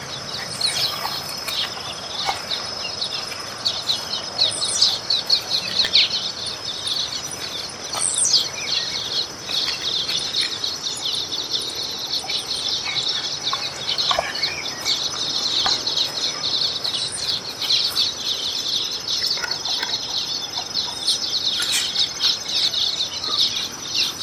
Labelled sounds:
Common Waxbill (Estrilda astrild)
- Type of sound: song
- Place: Setor Samambaia, mata seca, perto da UFG-Agronomia, Goiânia-Goiás, Brazil
- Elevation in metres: 750
- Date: 2019-03-14 7:11